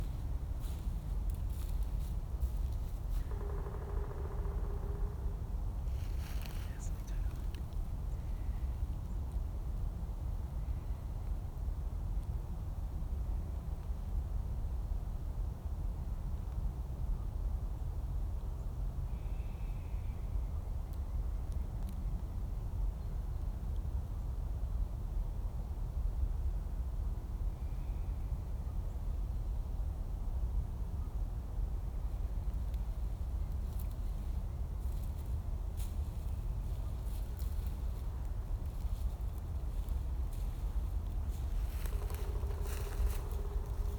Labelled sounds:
Pileated Woodpecker (Dryocopus pileatus)
- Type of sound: drumming
- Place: Illinois (near Libertyville), Lake County, Illinois, United States
- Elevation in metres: 200
- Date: 2016-03-18 11:00